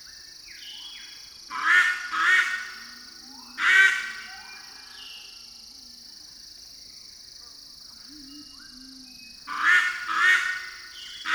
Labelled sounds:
Red-billed Brushturkey (Talegalla cuvieri)